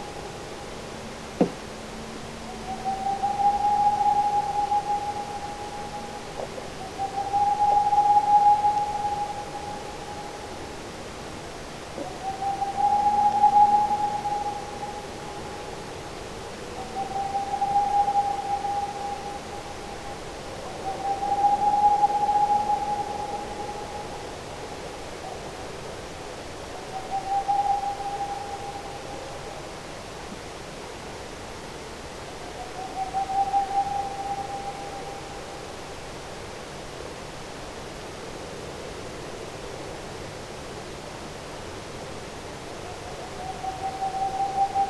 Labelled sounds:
Boreal Owl (Aegolius funereus)
- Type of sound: song